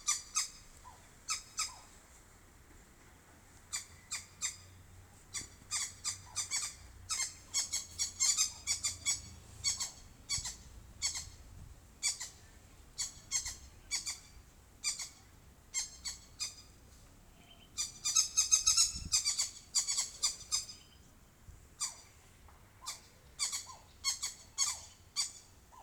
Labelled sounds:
Green Wood Hoopoe (Phoeniculus purpureus)